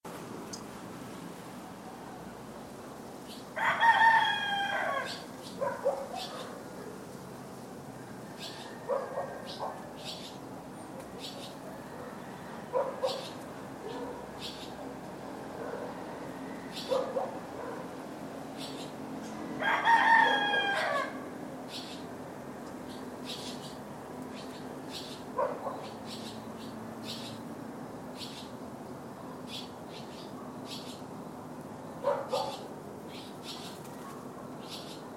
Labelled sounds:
Red Junglefowl (Gallus gallus)
- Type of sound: song
- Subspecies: domesticus
- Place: Santa María Ahuacatitlán, Cuernavaca, Morelos, Mexico
- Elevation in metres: 2000
- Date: 2015-09-13 07:11
- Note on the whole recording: Captive domestic bird in a cage. Suburban neighborhood near pine-oak forest. Cloudy weather